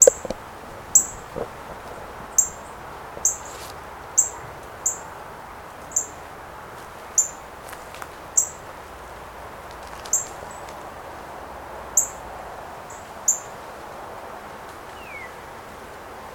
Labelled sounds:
Northern Cardinal (Cardinalis cardinalis)
- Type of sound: call
- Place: Crane Point Museums & Nature Center, United States
- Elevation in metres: 0
- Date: 2023-03-30 14:00
- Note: Recorded with my ZOOM H5 Handy Recorder. High pass filter applied with Audacity In the bushes next to the trail